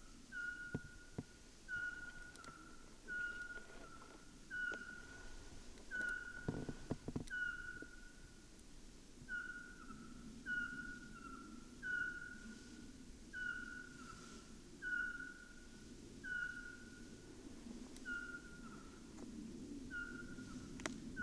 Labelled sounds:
Eurasian Pygmy Owl (Glaucidium passerinum)
- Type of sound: song